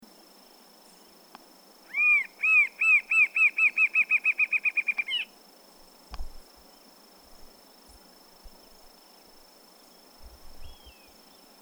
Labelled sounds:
Rufous-winged Antshrike (Thamnophilus torquatus)
- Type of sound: song
- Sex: male
- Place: Cedro - Santa Cruz Cabrália, Bahia, Brazil
- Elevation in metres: 170
- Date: 2012-05-11 07:00
- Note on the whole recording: FNJV 30023 - Casa da Floresta